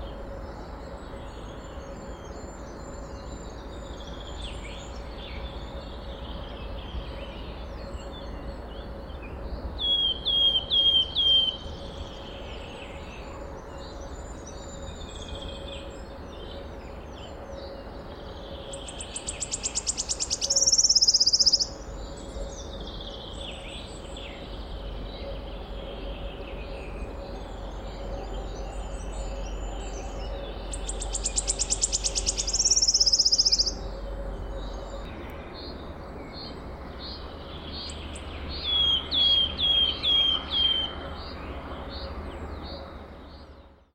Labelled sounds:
Wood Warbler (Phylloscopus sibilatrix)
- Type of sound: song